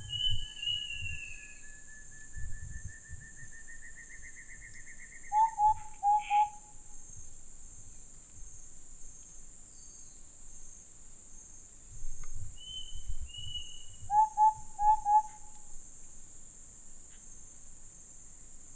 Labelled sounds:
Fluffy-backed Tit-Babbler (Macronus ptilosus)
- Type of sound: call